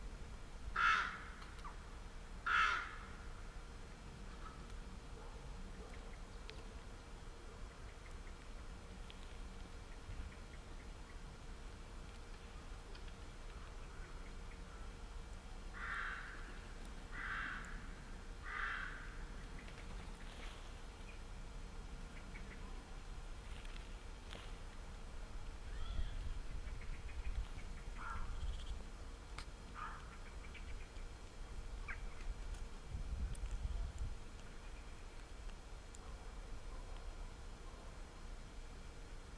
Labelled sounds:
Rook (Corvus frugilegus)
- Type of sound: call
- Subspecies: frugilegus
- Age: adult
- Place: Gmina Kęty (near Kęty), Powiat oświęcimski, Małopolskie, Poland
- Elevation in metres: 280
- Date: 2021-12-25 10:15
- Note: flock with Corvus monedula